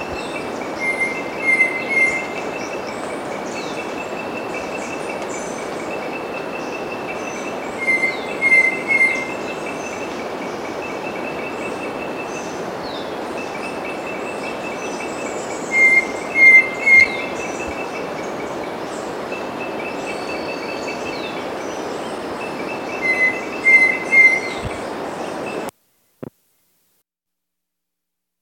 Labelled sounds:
White-bellied Antpitta (Grallaria hypoleuca)